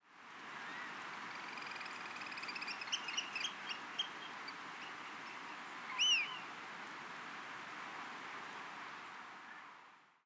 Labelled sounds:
Eurasian Oystercatcher (Haematopus ostralegus)
- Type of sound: call
- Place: Santa Maria (near Tavira), Tavira, Faro, Portugal
- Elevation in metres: 0
- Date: 2019-10-31 10:14